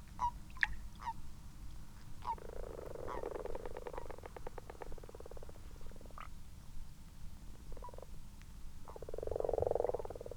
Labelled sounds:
Common Frog (Rana temporaria)
- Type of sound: advertisement call